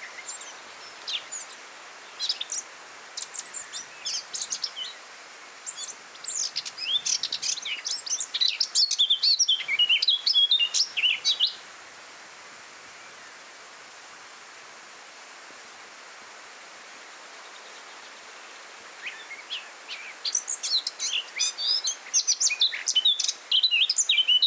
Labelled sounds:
Eurasian Blackcap (Sylvia atricapilla)
- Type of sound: song